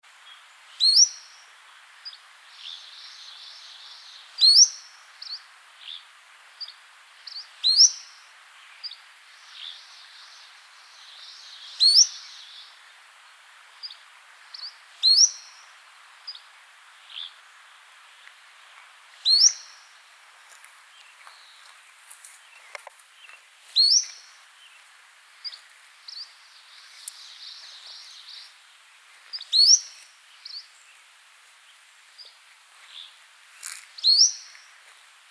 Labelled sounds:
Cordilleran Flycatcher (Empidonax occidentalis)
- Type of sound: position note
- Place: Blue Bell Campground, Custer State Park, South Dakota, United States
- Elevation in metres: 1500
- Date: 2012-06-22 06:19